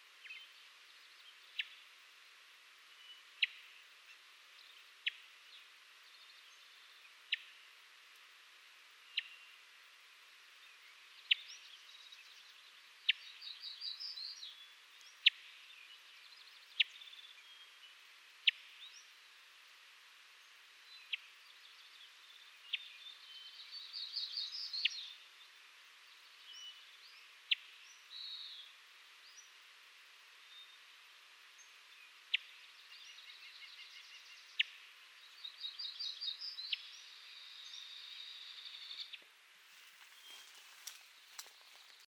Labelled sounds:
Hepatic Tanager (Piranga hepatica)
- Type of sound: call